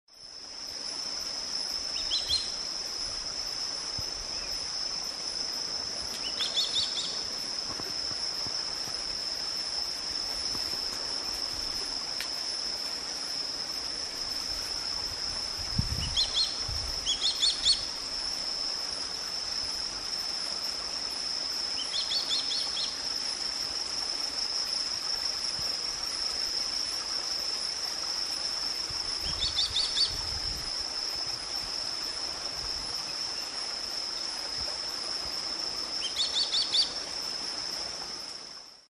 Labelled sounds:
Swallow-tailed Kite (Elanoides forficatus)
- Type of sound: flight call
- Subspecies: yetapa
- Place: ACP Amuicha Entza, Zamora, Zamora Chinchipe, Ecuador
- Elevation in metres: 1700
- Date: 2013-12-21 10:00